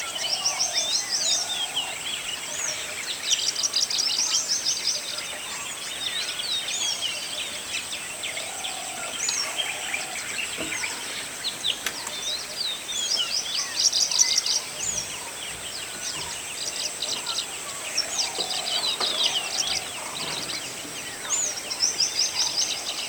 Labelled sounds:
Paddyfield Pipit (Anthus rufulus)
- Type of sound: song
- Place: Yala National Park, Sri Lanka
- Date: 2022-03-01 07:01